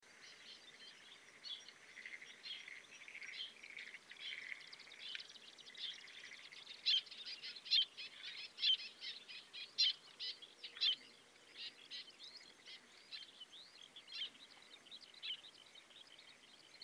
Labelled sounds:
Little Tern (Sternula albifrons)
- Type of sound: call
- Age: adult
- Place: Hengsha Island, Shanghai, Chongming, China
- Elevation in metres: 0
- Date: 2019-04-23 9:39